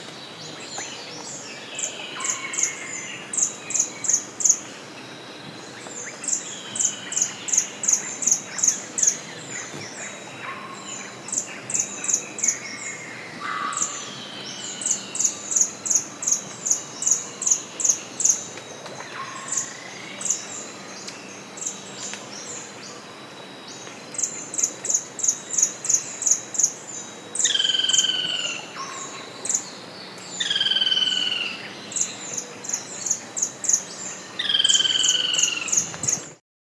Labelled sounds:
Sapphire-spangled Emerald (Chionomesa lactea)
- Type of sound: song